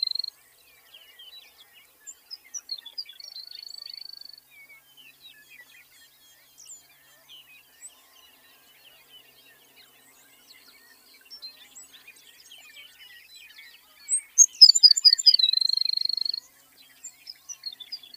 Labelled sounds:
Baird's Sparrow (Centronyx bairdii)
- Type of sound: song